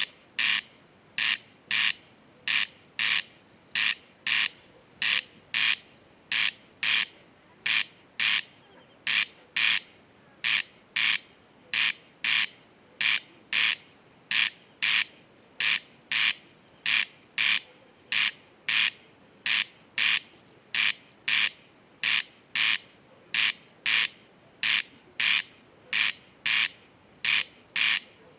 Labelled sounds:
Corn Crake (Crex crex)
- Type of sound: song